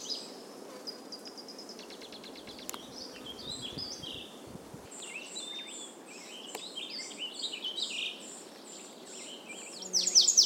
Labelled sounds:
Lazuli Bunting (Passerina amoena)
- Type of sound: song